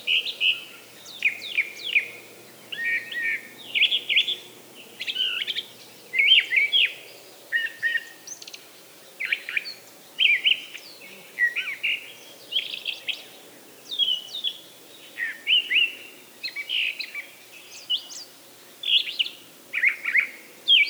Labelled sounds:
Brown Thrasher (Toxostoma rufum)
- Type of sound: song